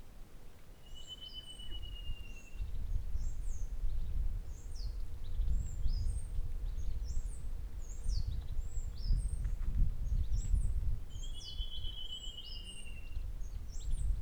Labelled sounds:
Slaty-crowned Antpitta (Grallaricula nana)